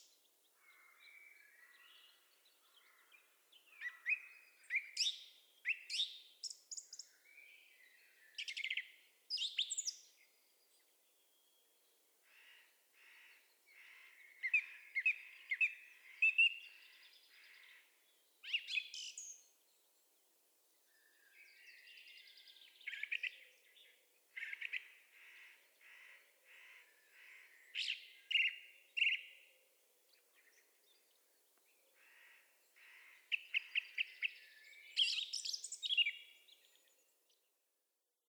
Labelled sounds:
Song Thrush (Turdus philomelos)
- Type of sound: song